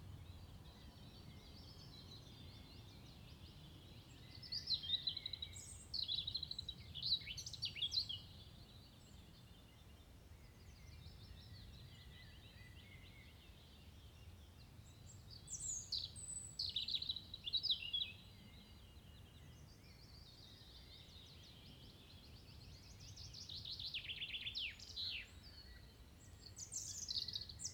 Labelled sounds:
European Robin (Erithacus rubecula)
- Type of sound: song